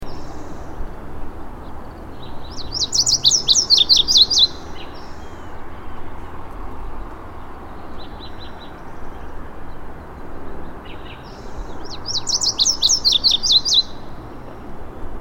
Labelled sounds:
Indigo Bunting (Passerina cyanea)
- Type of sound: song
- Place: Chautauqua Auditorium, Boulder, Boulder County, Colorado, United States
- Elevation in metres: 1700
- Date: 2014-06-12 05:52
- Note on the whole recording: Bird singing from head-high shrubs on hillside opposite the auditorium. It had been seen in the area for a couple weeks